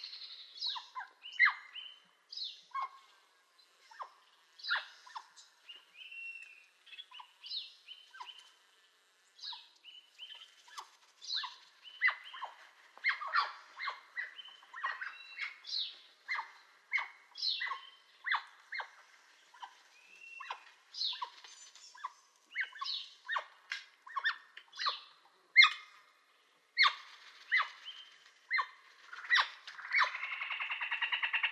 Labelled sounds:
Black-throated Magpie-Jay (Calocitta colliei)
- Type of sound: call